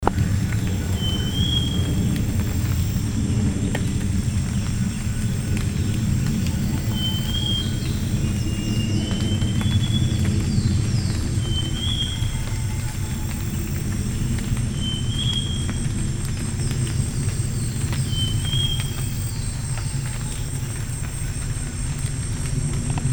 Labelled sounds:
Rufous-winged Philentoma (Philentoma pyrhoptera)
- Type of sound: song
- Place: Johor, Panti Forest Reserve, Malaysia
- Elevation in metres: 10
- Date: 2017-06-18 07:56